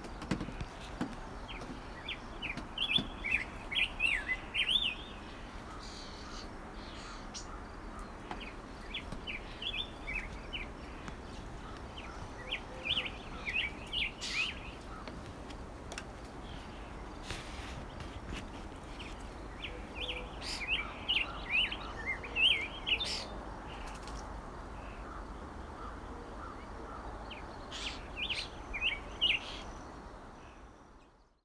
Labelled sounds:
Black-headed Grosbeak (Pheucticus melanocephalus)
- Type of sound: song